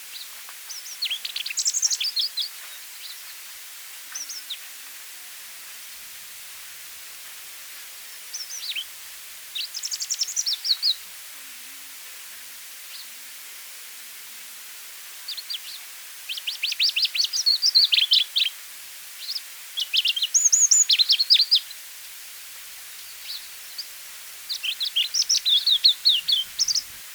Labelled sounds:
Pallas's Leaf Warbler (Phylloscopus proregulus)
- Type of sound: song